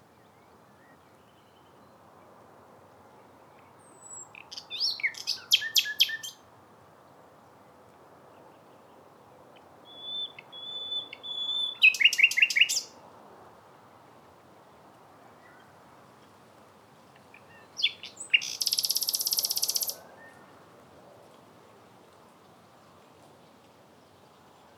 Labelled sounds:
Common Nightingale (Luscinia megarhynchos)
- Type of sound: song